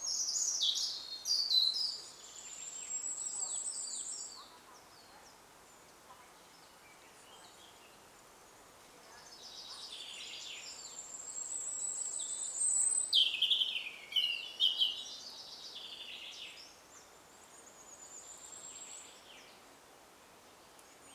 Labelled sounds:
European Robin (Erithacus rubecula)
- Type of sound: song